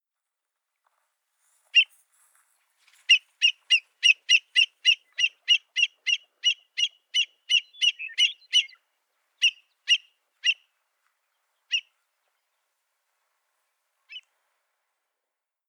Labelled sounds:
American Avocet (Recurvirostra americana)
- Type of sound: alarm call, call
- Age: adult
- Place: Santa Margarita, San Luis Obispo County, California, United States
- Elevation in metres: 600
- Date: 2020-05-03 12:06
- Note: Calls given as bird flew in a circle around me, up from the waterway along road. Loud "klee" calls in series. Eight birds in this location (4 pairs). (Sennheiser ME66 shotgun mic, Marantz PMD 661)